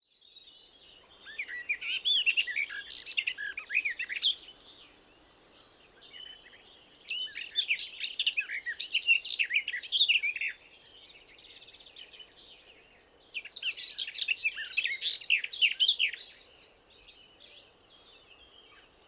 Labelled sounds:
Garden Warbler (Sylvia borin)
- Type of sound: song
- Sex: male
- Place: Portlick, Co. Westmeath, Ireland
- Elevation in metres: 40
- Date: 2022-05-29 06:54
- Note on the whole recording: Prolonged crystallised song from a territorial Garden Warbler, presumably a male, in suitable breeding habitat. High pass filter applied below 300Hz, otherwise unaltered